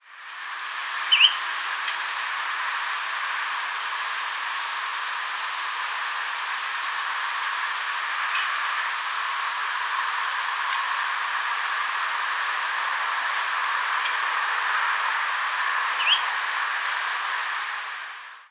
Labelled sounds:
Spotted Redshank (Tringa erythropus)
- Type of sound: nocturnal flight call
- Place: Skogen, Mölnlycke, Härryda, Västra Götalands län, Sweden
- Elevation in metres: 110
- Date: 2021-08-22 00:29
- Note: Recorded with Dodotronic Hi-Sound Mono EVO and Zoom F2-BT. Edits in Audacity: Hi/lo-pass filters to decrease traffic and noise, increased gain, very mild noise reduction